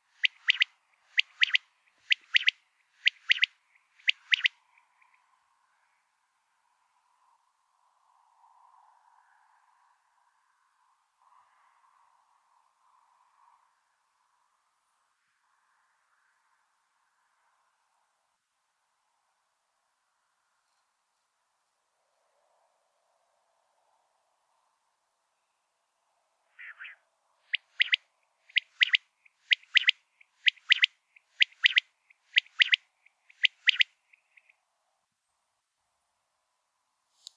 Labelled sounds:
Common Quail (Coturnix coturnix)
- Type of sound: song